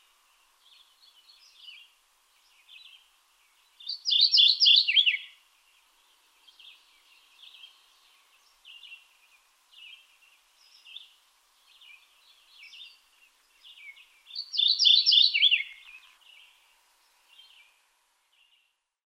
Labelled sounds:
Mourning Warbler (Geothlypis philadelphia)
- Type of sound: song